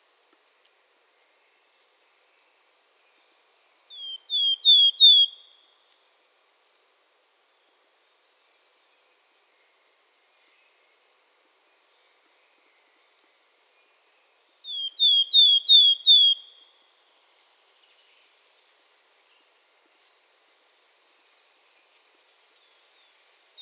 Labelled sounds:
Willow Tit (Poecile montanus)
- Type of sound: song
- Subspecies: salicarius
- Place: Włodawa (near Wlodawa), włodawski, lubelskie, Poland
- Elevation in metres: 170
- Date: 2019-03-20 09:00